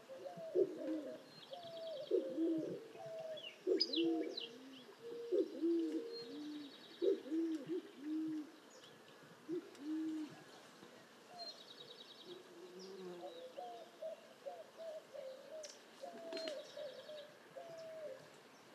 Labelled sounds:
Band-tailed Pigeon (Patagioenas fasciata)